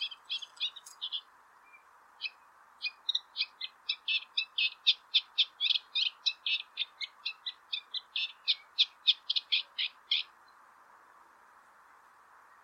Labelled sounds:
Eurasian Reed Warbler (Acrocephalus scirpaceus)